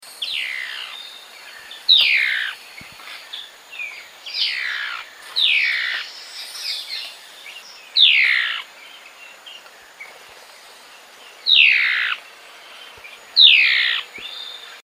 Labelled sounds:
Rufous-throated Antbird (Gymnopithys rufigula)
- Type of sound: call
- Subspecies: pallidus
- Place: Junglaven Lodge, Amazonas, Venezuela
- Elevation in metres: 120
- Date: 2009-03-09